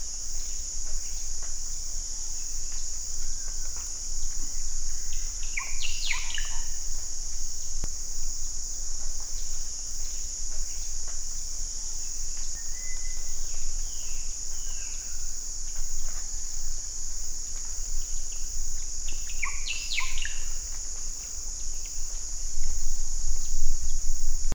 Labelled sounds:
Hair-crested Drongo (Dicrurus hottentottus)